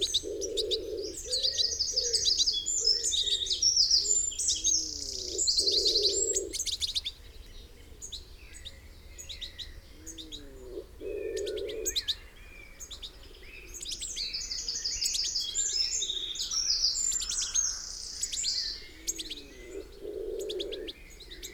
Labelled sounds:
European Goldfinch (Carduelis carduelis)
- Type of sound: call